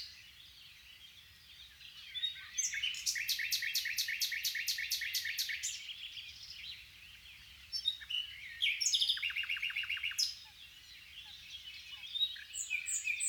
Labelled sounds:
Common Nightingale (Luscinia megarhynchos)
- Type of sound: song